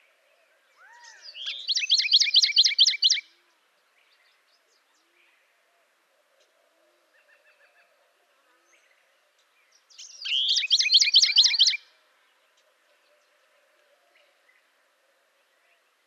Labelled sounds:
Canyon Towhee (Melozone fusca)
- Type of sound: song